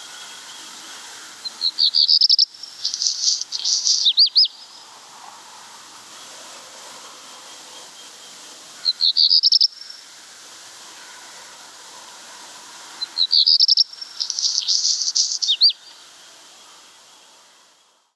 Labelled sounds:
Black Redstart (Phoenicurus ochruros)
- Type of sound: song